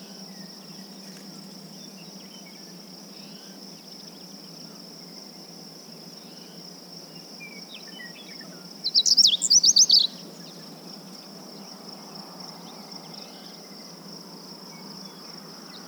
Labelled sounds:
Lazuli Bunting (Passerina amoena)
- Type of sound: song